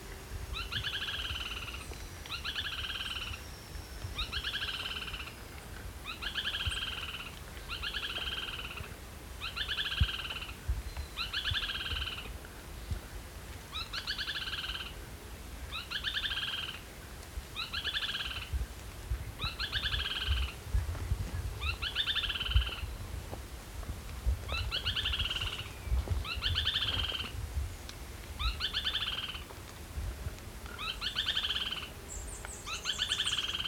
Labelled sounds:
Brown-rumped Tapaculo (Scytalopus latebricola)